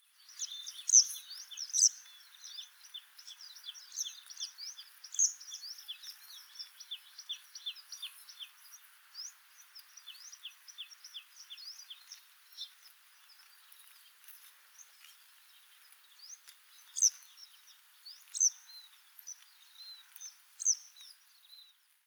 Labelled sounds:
Eastern Yellow Wagtail (Motacilla tschutschensis)
- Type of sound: call
- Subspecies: macronyx
- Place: Ban Thakhek (Mekong), Vientiane Prefecture, Laos
- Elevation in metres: 160
- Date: 2022-04-23 08:30